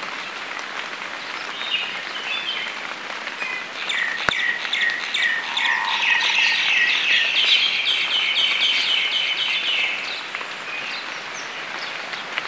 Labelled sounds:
Common Myna (Acridotheres tristis)